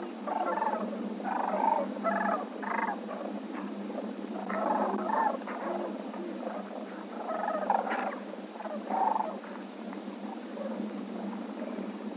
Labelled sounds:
Sandhill Crane (Antigone canadensis)
- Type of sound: call